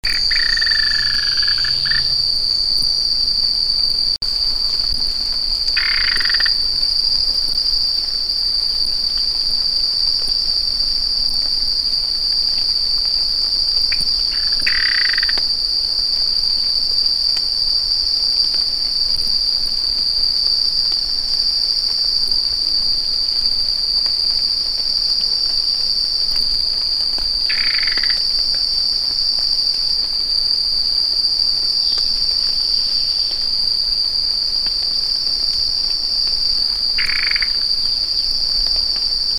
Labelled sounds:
Ochre-faced Tody-Flycatcher (Poecilotriccus plumbeiceps)
- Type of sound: song
- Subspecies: viridiceps
- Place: Jujuy: trail to Reserva Arrayo Pantanoso, 6.4 km NW El Bananal, Argentina
- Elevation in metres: 665
- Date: 2020-01-18 08:10